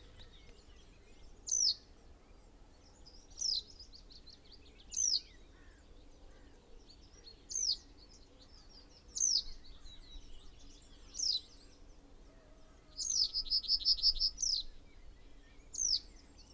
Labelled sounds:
Western Yellow Wagtail (Motacilla flava)